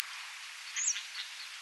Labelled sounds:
Hawfinch (Coccothraustes coccothraustes)
- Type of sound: nocturnal flight call
- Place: Bremerhaven, Bremen, Germany
- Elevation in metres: 10
- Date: 2021-10-29 02:00